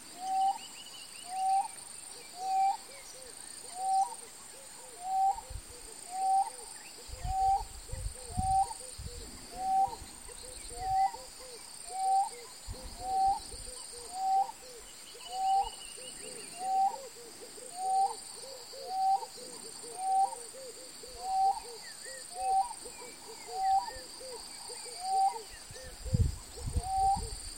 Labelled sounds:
Red-chested Flufftail (Sarothrura rufa)
- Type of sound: call